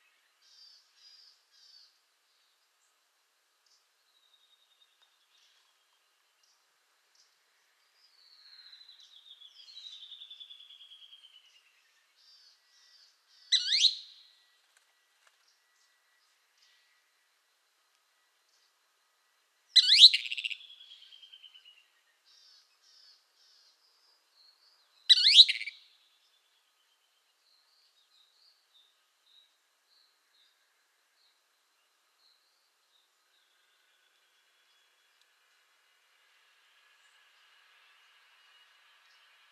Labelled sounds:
Thick-billed Kingbird (Tyrannus crassirostris)
- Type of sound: call